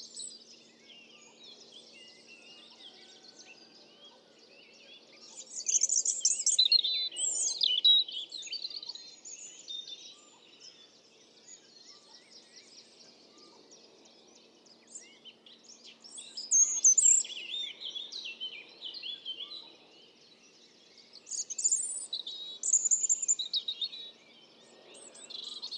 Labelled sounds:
European Robin (Erithacus rubecula)
- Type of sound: song